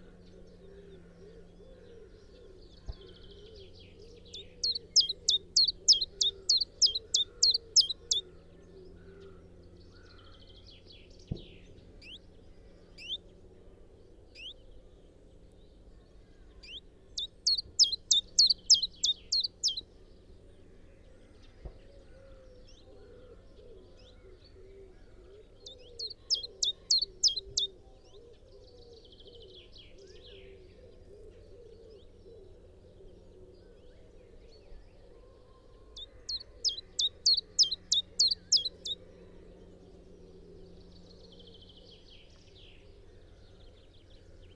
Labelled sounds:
Common Chiffchaff (Phylloscopus collybita)